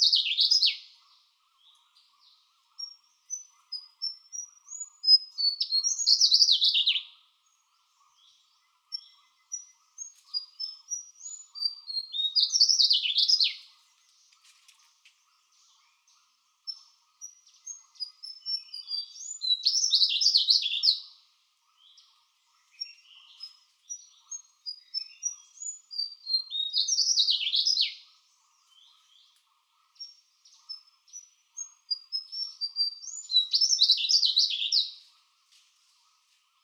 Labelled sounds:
Slaty-bellied Tesia (Tesia olivea)
- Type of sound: song